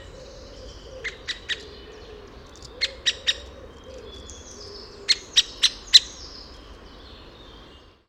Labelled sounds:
Middle Spotted Woodpecker (Dendrocoptes medius)
- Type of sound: call
- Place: Le Havre, Seine-Maritime, Normandie, France
- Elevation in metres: 60
- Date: 2021-05-02 09:30